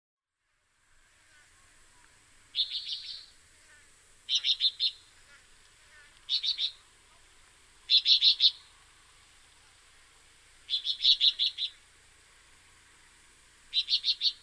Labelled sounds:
Yellow-billed Shrike (Corvinella corvina)
- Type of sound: call
- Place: Mole National Park, Ghana
- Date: 2022-03-18 17:30